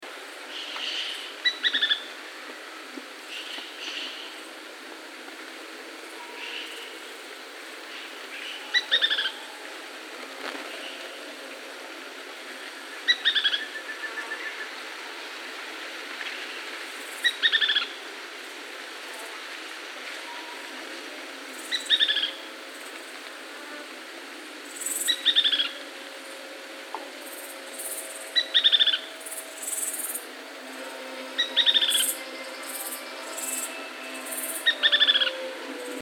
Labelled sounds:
Dark-breasted Spinetail (Synallaxis albigularis)
- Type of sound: song
- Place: Maraã, Amazonas, Brazil
- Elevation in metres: 50
- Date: 2014-05-22 07:30